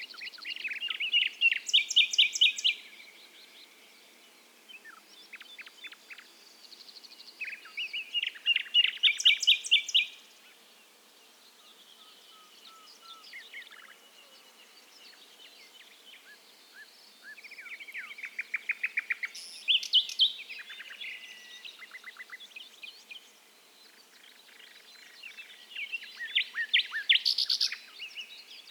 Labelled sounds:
Common Nightingale (Luscinia megarhynchos)
- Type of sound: song